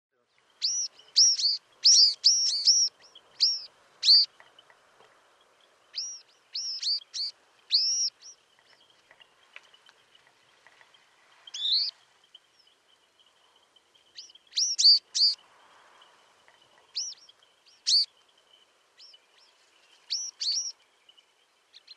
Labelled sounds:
Levaillant's Cisticola (Cisticola tinniens)
- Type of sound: call
- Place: Dullstroom area, Mpumalanga, South Africa
- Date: 2013-02-15 07:00